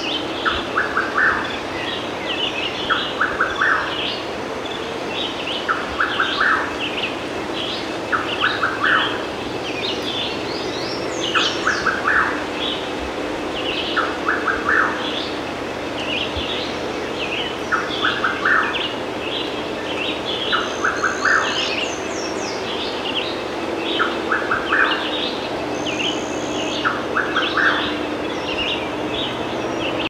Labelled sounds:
Rufous Nightjar (Antrostomus rufus)
- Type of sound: song